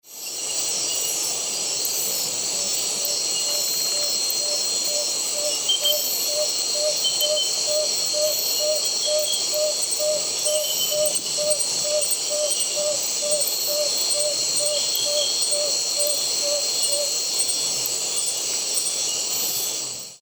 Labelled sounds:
Tawny-bellied Screech Owl (Megascops watsonii)
- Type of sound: song
- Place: Pantiacolla Lodge, Madre de Dios, Peru
- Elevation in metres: 420
- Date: 2019-09-27 18:15